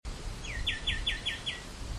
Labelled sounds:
White-winged Becard (Pachyramphus polychopterus)
- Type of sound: song
- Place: Banhado do Maçarico, Rio Grande, Rio Grande do Sul, Brazil
- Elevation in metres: 12
- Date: 2012-01-29 12:00
- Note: After playback; in forest patch adjacent to sawgrass wetland and grassland